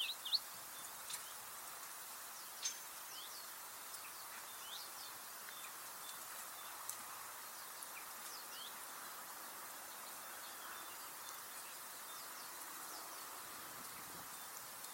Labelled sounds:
Willow Warbler (Phylloscopus trochilus)
- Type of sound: song